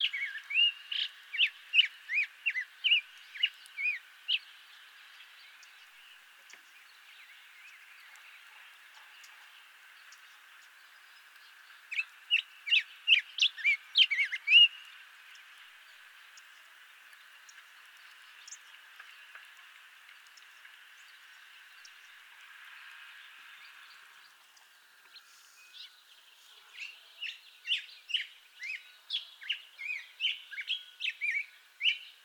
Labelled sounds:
Black-headed Grosbeak (Pheucticus melanocephalus)
- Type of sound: song
- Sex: male
- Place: Parque Estatal Sierra Morelos, Toluca de Lerdo, Toluca, Estado de México, Mexico
- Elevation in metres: 2700
- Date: 2022-03-02 09:00